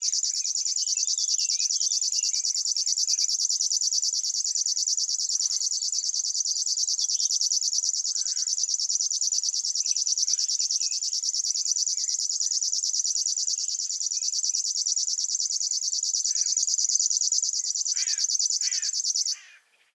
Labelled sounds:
River Warbler (Locustella fluviatilis)
- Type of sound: song
- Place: Wetteraukreis (near Rockenberg), Darmstadt, Hessen, Germany
- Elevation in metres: 140
- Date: 2021-06-23 19:00